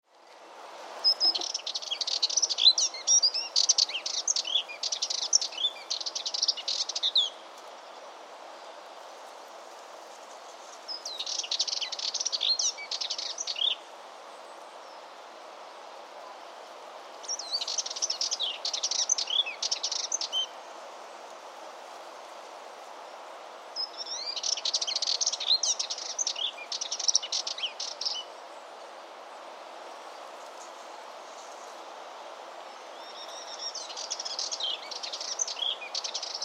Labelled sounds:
Sardinian Warbler (Curruca melanocephala)
- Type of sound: song
- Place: Campos das Patiñas, San Miguel de Deiro, Vilanova, Pontevedra, Galicia, Spain
- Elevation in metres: 10
- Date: 2022-05-29 09:00